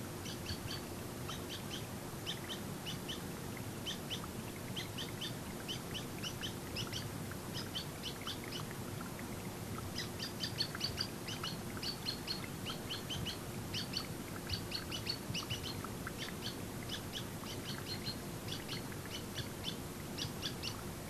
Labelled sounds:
Creamy-crested Spinetail (Cranioleuca albicapilla)